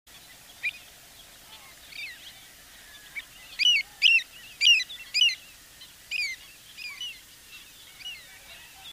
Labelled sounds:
Pied Avocet (Recurvirostra avosetta)
- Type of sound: alarm call
- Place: salinas de bonanza, sanlúcar de barrameda, cádiz, andalucía, Spain
- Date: 2016-08-07